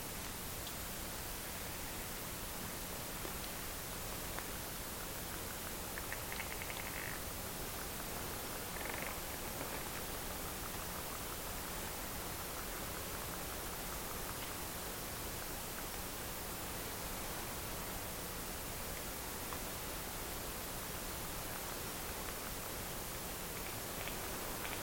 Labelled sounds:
Red-crested Cotinga (Ampelion rubrocristatus)
- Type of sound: song
- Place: Sonsón, Antioquia, Vereda San Francisco, Cerro de las Palomas, Páramo de Sonsón, Colombia
- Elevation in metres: 3000
- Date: 2010-01-04 07:15
- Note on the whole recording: Ref: Tape OHM065A 0957. One bird singing in secondary forest. Natural vocalization. Distance to mic: 20m